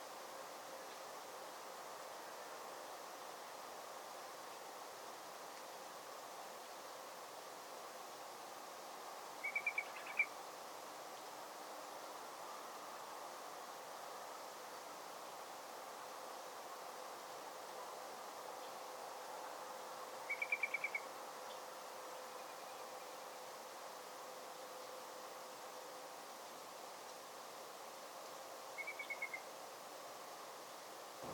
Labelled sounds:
Eurasian Whimbrel (Numenius phaeopus)
- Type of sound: nocturnal flight call